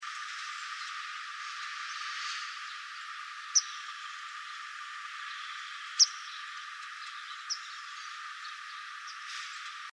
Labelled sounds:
Grey Wagtail (Motacilla cinerea)
- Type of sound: flight call
- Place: Premià de Mar, Spain
- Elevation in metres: 0
- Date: 2020-11-11 05:00